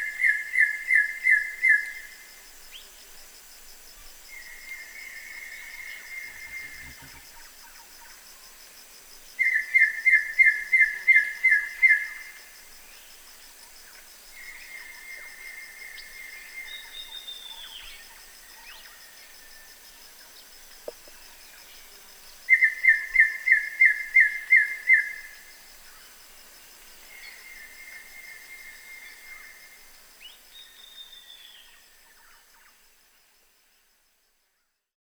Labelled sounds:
Goeldi's Antbird (Percnostola goeldii)
- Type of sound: canto